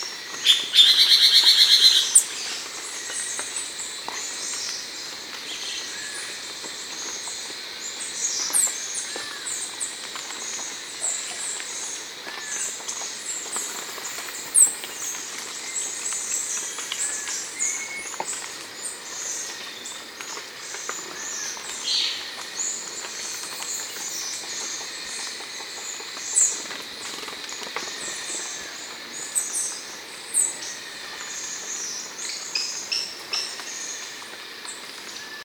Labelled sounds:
Brown-breasted Bamboo Tyrant (Hemitriccus obsoletus)
- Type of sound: song
- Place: Serra do Mar State Park. Santa Virgínia, Brazil
- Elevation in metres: 900
- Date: 2002-03-12 07:59
- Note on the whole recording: overgrown eucalyptus on one side of trail, montane forest on the other